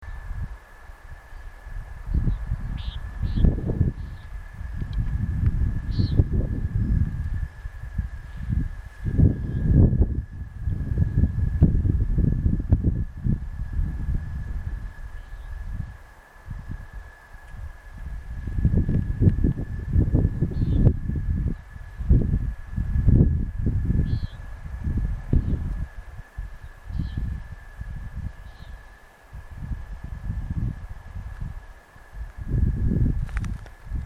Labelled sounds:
Common Nighthawk (Chordeiles minor)
- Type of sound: flight call
- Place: Departamento de La Paz (Near La Florida, Opatoro), Honduras
- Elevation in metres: 1300
- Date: 2019-06-29 06:30
- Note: Several birds present. Probably breeding at this location